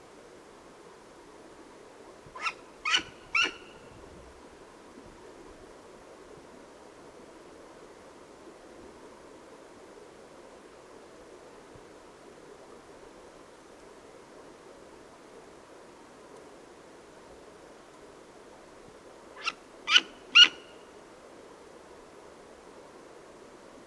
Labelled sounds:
Great Grey Owl (Strix nebulosa)
- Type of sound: alarm call
- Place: Ljusdal, Ljusdal, Gävleborgs län, Sweden
- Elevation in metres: 130
- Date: 2021-05-01 23:00